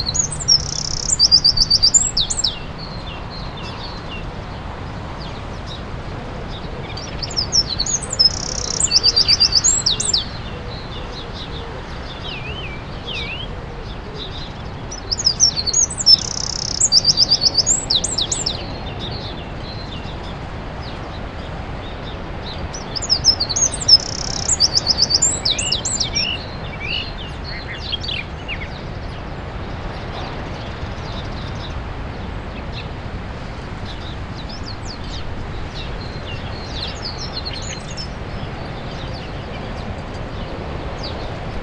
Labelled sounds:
Eurasian Wren (Troglodytes troglodytes)
- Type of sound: song